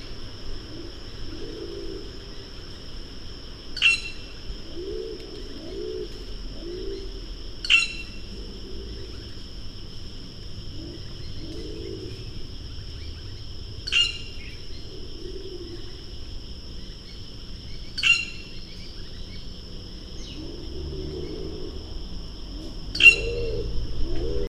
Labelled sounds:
Andaman Treepie (Dendrocitta bayleii)
- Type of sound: call